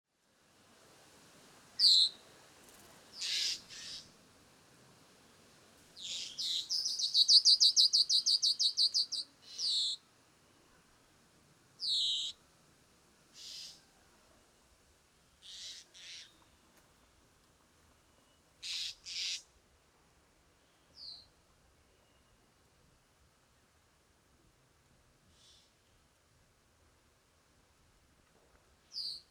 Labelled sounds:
Spotted Forktail (Enicurus maculatus)
- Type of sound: call
- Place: Benog Wildlife Sanctuary, Uttarakhand, India
- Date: 2019-04-17 16:47